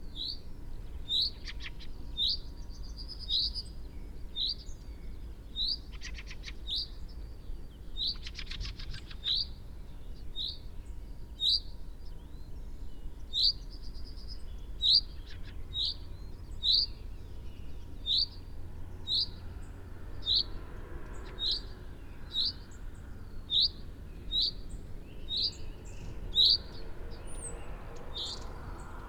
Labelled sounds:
Common Chaffinch (Fringilla coelebs)
- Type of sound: call
- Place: Ryedale District (near Helperthorpe), North Yorkshire, England, United Kingdom
- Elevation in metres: 80
- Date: 2017-03-11 08:02